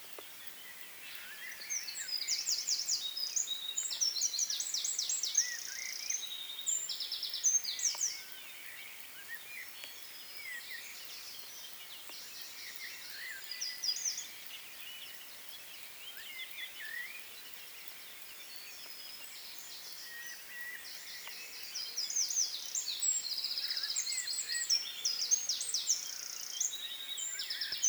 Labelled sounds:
Eurasian Wren (Troglodytes troglodytes)
- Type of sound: song